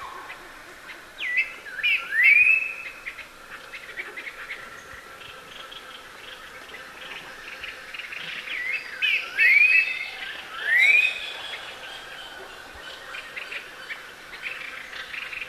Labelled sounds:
Tanzanian Illadopsis (Illadopsis distans)